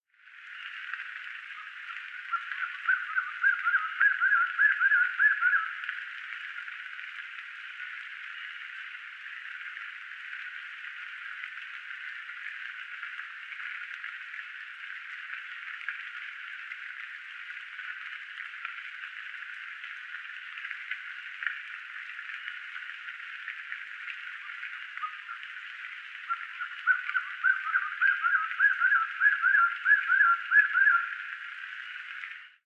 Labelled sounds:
Lyre-tailed Nightjar (Uropsalis lyra)
- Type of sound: song
- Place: Manu Andean Slope, Cuzco, Peru
- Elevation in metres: 1000
- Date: 2009-07-30 17:45
- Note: ID certainty 100%. (Archiv. tape 547 side A track 60 seq. A)